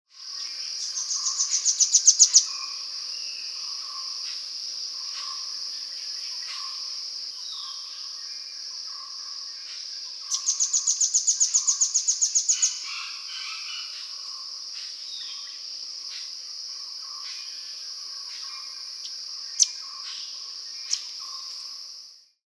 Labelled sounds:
Velvet-fronted Nuthatch (Sitta frontalis)
- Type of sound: song and call
- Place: Periyar Tiger Reserve--Thekkady, Idukki County, Kerala, India
- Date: 2017-04-13 9:00
- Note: Song and calls when flying off